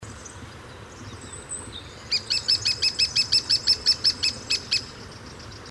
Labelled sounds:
Lesser Spotted Woodpecker (Dryobates minor)
- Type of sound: call
- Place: Abrera, El Baix Llobregat, Catalunya, Spain
- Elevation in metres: 100
- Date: 2023-03-25 09:00